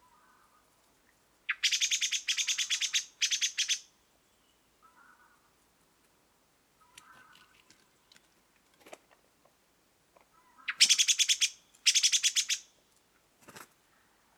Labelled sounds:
Song Thrush (Turdus philomelos)
- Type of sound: call